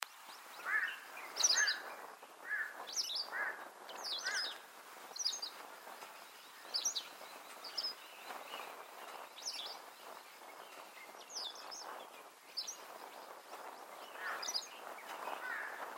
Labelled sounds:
White Wagtail (Motacilla alba)
- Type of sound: call
- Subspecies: lugens
- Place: Kin, Okinawa, Japan
- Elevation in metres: 10
- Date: 2014-11-09 08:30